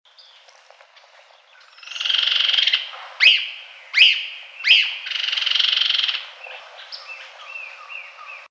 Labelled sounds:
Pale-browed Treehunter (Cichlocolaptes leucophrus)
- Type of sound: song
- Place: Reserva Biológica Augusto Ruschi, Santa Teresa, Espirito Santo, Brazil
- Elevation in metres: 800
- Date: 2004-09-08 00:00